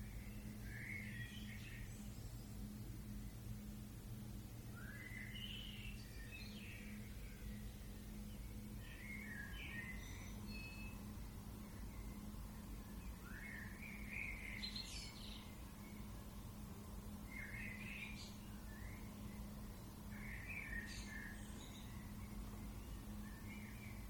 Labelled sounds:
Common Blackbird (Turdus merula)
- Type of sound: song